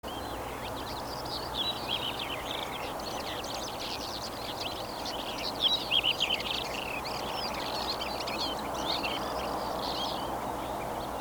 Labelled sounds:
Red-headed Bunting (Emberiza bruniceps)
- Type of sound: song
- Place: Yrgyz District, Aktobe, Kazakhstan
- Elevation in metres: 120
- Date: 2014-05-17 05:30